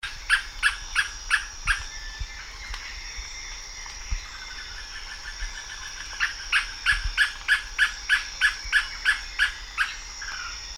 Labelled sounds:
Bamboo Foliage-gleaner (Anabazenops dorsalis)
- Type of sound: call
- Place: Comunidad Nativa Boca ishiriwe, Rio Chilive, Madre de Dios, Peru
- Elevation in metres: 300
- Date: 2014-02-01 17:30